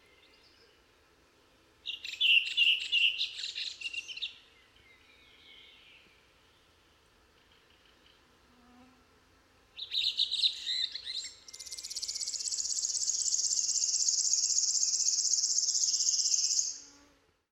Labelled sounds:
River Warbler (Locustella fluviatilis)
- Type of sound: song